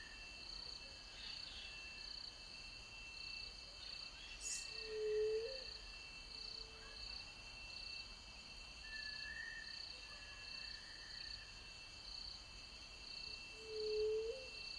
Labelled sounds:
White-tipped Dove (Leptotila verreauxi)
- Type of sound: song
- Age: adult
- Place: Palmas, Tocantins, Brazil
- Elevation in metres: 550
- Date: 2023-09-17 16:53
- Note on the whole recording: Would be Violaceus Quail-Dove, because inflection in the final of each segment? The interval between segments doesn't match